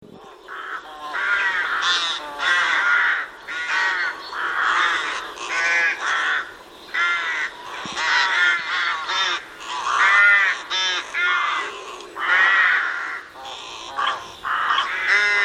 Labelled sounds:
Rook (Corvus frugilegus)
- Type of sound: call
- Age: adult
- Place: Upper Arley, Worcestershire, England, United Kingdom
- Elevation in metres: 50
- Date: 2021-03-14 08:00
- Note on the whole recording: Birds recorded at active rookery in Scots Pine